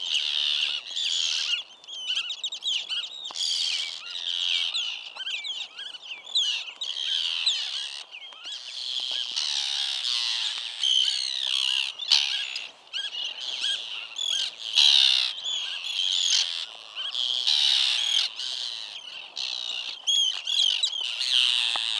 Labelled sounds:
Black-tailed Godwit (Limosa limosa)
- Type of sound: call